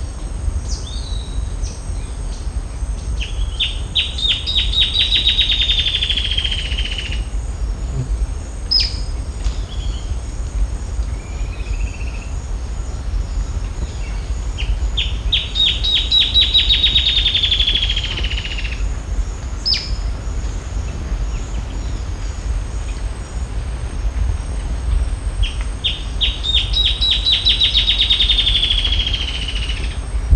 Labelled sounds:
Striated Antbird (Drymophila devillei)
- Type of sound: song